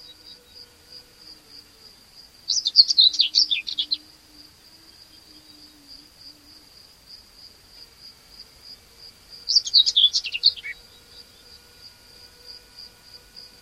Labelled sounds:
Common Whitethroat (Curruca communis)
- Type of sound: song